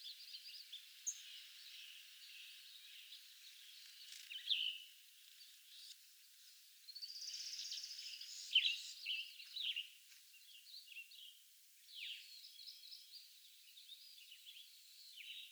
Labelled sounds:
Orange-crowned Warbler (Leiothlypis celata)
- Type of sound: song